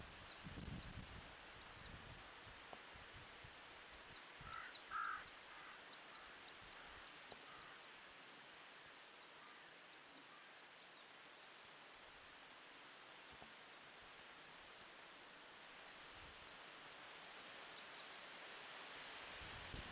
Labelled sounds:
Pallid Harrier (Circus macrourus)
- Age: juvenile
- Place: Province of Groningen, Netherlands
- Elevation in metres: 0
- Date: 2019-07-21 20:00